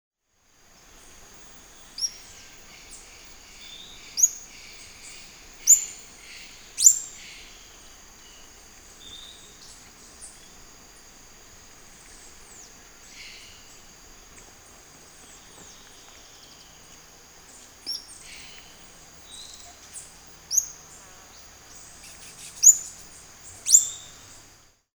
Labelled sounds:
Yellow-olive Flatbill (Tolmomyias sulphurescens)
- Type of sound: song
- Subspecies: confusus
- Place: Wildsumaco, 5km NW Guagua Sumaco, Napo, Ecuador
- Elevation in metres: 1450
- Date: 2011-02-19 8:20